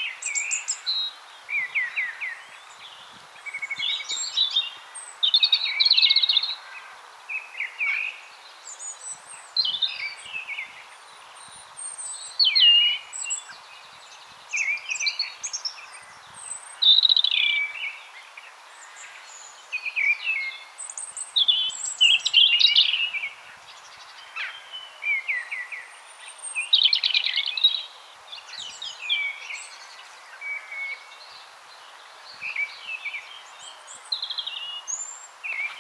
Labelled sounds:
European Robin (Erithacus rubecula)
- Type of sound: song